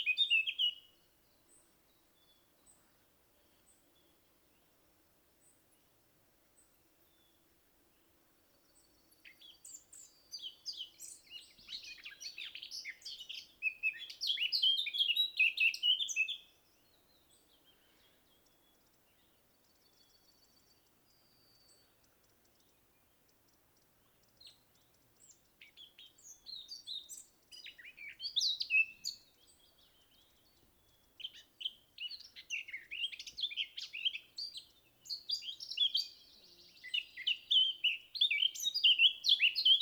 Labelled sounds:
Eurasian Blackcap (Sylvia atricapilla)
- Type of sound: song